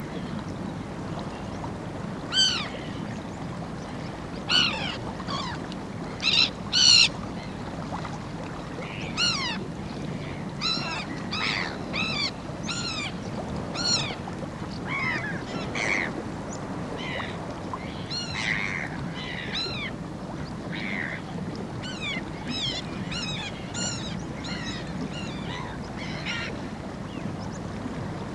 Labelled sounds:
Black-headed Gull (Chroicocephalus ridibundus)
- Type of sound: nocturnal flight call
- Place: Ireland (near Ballyvoge), Cork, County Cork, Ireland
- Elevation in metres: 50
- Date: 2021-09-23 02:00